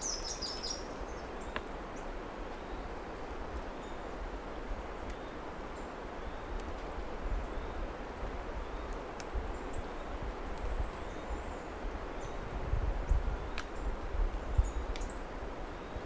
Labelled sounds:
Three-striped Warbler (Basileuterus tristriatus)
- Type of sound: call